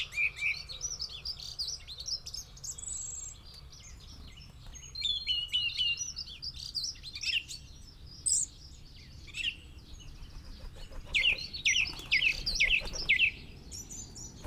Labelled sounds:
Song Thrush (Turdus philomelos)
- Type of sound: song